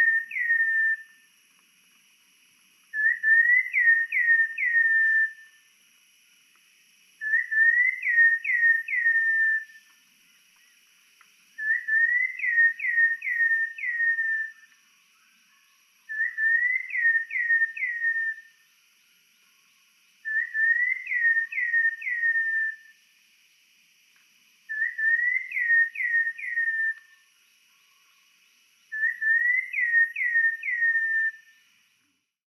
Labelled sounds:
Large Wren-Babbler (Turdinus macrodactylus)
- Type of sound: song